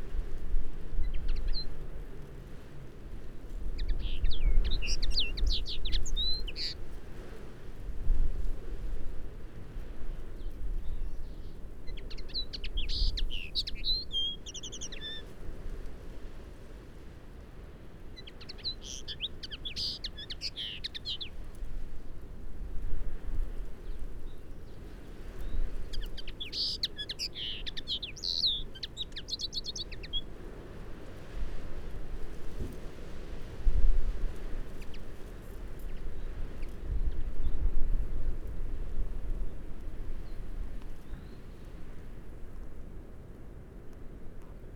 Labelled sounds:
Common Linnet (Linaria cannabina)
- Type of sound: song